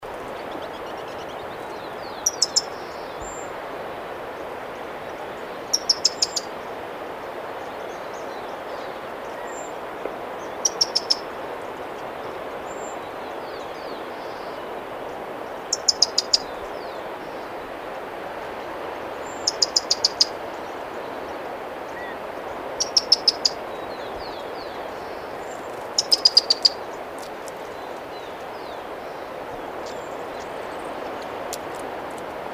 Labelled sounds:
Dusky-tailed Canastero (Pseudasthenes humicola)
- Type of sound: call
- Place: 2kmS Pichidangui, Chile
- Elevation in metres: 30
- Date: 2008-10-11 07:30